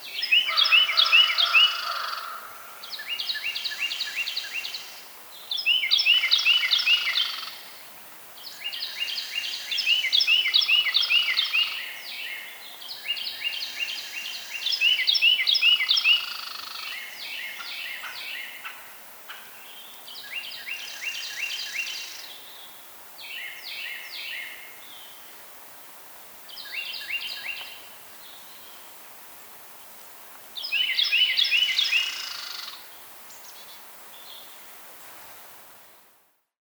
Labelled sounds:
Carolina Wren (Thryothorus ludovicianus)